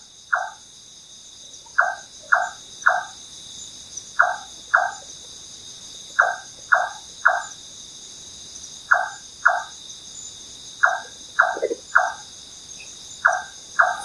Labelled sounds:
Large-tailed Nightjar (Caprimulgus macrurus)
- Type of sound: song
- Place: Baluran National Park, East Java, Indonesia
- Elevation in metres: 30
- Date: 2023-11-30 19:30